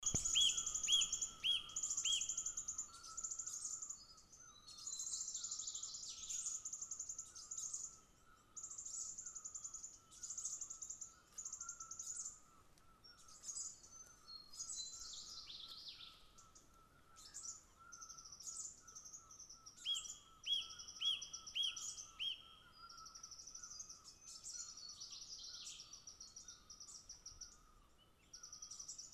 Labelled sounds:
Himalayan Cutia (Cutia nipalensis)
- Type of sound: call
- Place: Eaglenest Wildlife Sanctuary, Arunachal Pradesh, India
- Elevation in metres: 2000
- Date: 2009-04-21 10:00